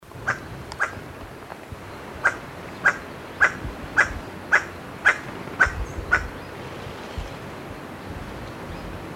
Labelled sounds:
Black-throated Toucanet (Aulacorhynchus atrogularis)
- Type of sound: song
- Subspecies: cyanolaemus
- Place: Loja: Cajanuma, Ecuador
- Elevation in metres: 2580
- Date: 2002-12-30 11:30